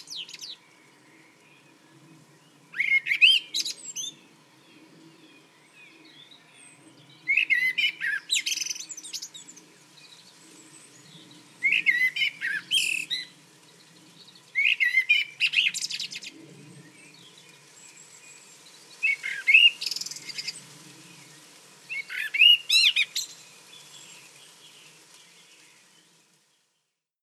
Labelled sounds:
Common Blackbird (Turdus merula)
- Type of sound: song